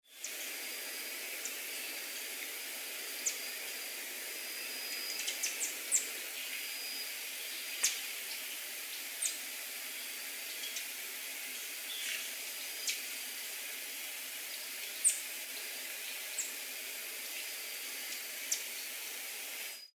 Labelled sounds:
Golden Tanager (Tangara arthus)
- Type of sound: call
- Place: Reserva Las Tangaras, Mindo, Pichincha, Ecuador
- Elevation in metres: 1400
- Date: 2013-12-10 16:24
- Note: Two individuals foraging and calling from canopy. Habitat: primary forest